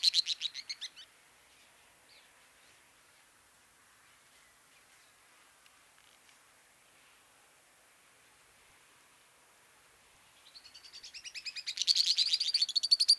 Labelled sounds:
White-throated Swift (Aeronautes saxatalis)
- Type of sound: flight call